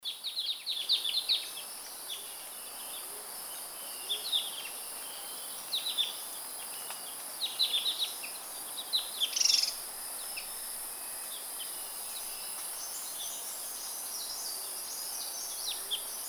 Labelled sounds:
Guadalcanal White-eye (Zosterops oblitus)
- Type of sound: call
- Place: Chupukama Ridge Guadalcanal 1320m, Solomon Islands
- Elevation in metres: 1330
- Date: 2015-09-12 12:12
- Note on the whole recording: Same flock as on XC283854 [Thanks to AMNH for allowing me to join their CEPF-funded expedition]